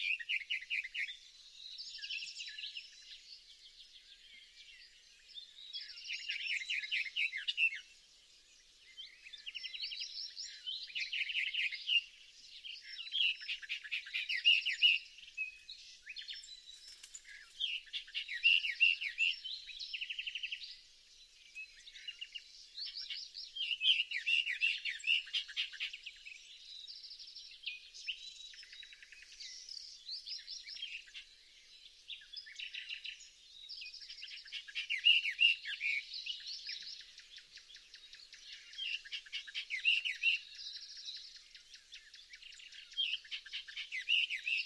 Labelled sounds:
Western Orphean Warbler (Curruca hortensis)
- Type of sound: song